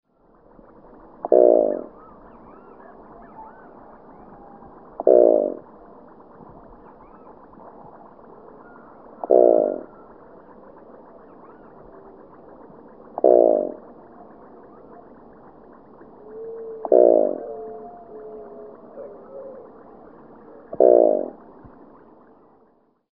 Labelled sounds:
Eared Dove (Zenaida auriculata)
- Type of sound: song
- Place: Saladillo-La Rinconada, Buenos Aires, Argentina
- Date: 2001-10-18